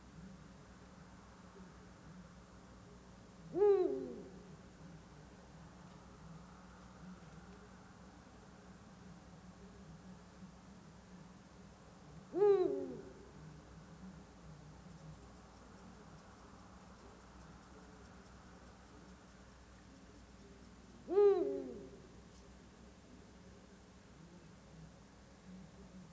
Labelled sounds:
Eurasian Eagle-Owl (Bubo bubo)
- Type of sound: song